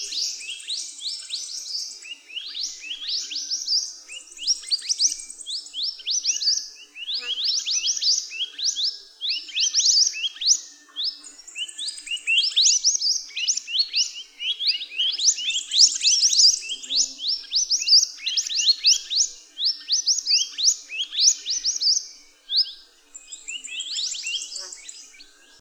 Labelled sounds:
Orange Minivet (Pericrocotus flammeus)
- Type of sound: call